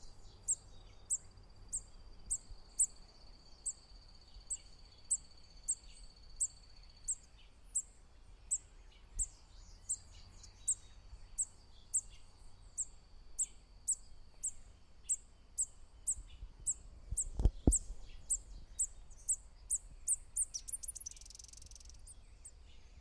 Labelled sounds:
Common Bush Tanager (Chlorospingus flavopectus)
- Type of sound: dawn song